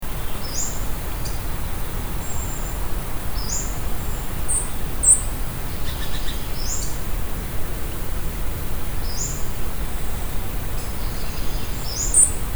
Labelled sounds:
Pacific-slope Flycatcher (Empidonax difficilis)
- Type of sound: call?
- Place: UBC campus, north shore, Vancouver, BC, Canada
- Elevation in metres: 50
- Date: 2009-07-27 7:00